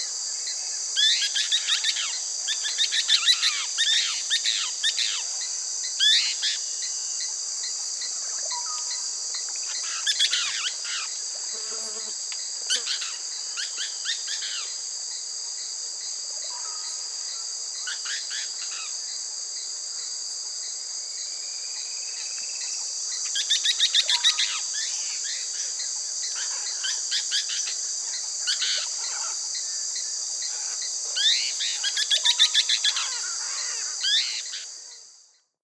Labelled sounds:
Lesser Kiskadee (Philohydor lictor)
- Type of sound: call, song
- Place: Reserva Natural Palmarí, Rio Javarí, AM, Brazil
- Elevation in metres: 80
- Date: 2018-07-09 09:00